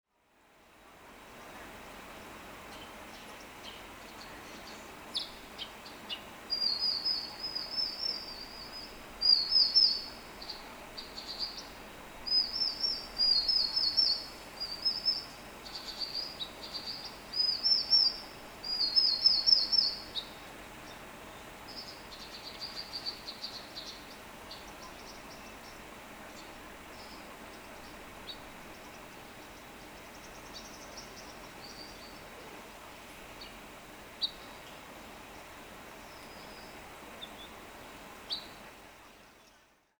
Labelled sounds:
Vinous-throated Parrotbill (Sinosuthora webbiana)
- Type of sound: call, dawn song, song
- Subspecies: webbiana
- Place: Tianlin Community, Shanghai, China
- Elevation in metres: 10
- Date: 2022-06-30 06:40